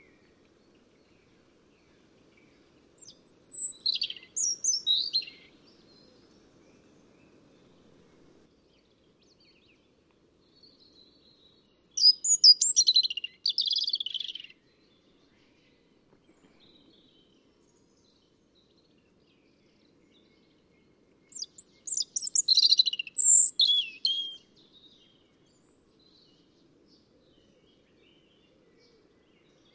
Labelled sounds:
European Robin (Erithacus rubecula)
- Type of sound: song